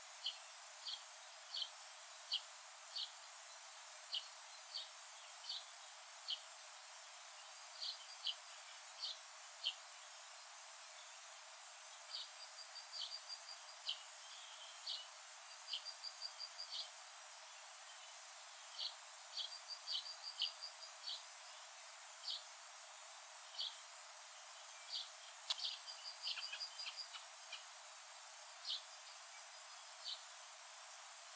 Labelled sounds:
Eurasian Tree Sparrow (Passer montanus)